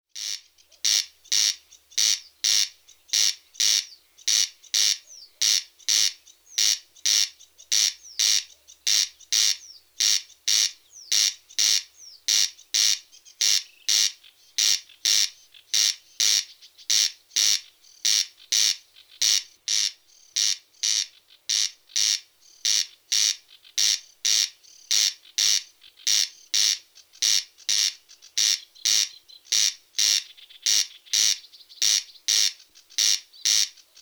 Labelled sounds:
Corn Crake (Crex crex)
- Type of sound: song
- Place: Hornborgasjön, Västra Götaland, Sweden
- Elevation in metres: 120
- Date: 1968-06-17 00:00
- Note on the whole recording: the recording is lowered by 6 db